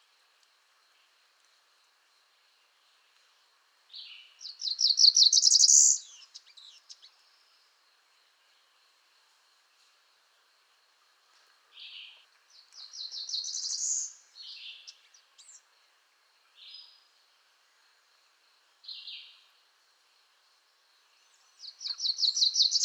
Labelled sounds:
Cerulean Warbler (Setophaga cerulea)
- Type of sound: song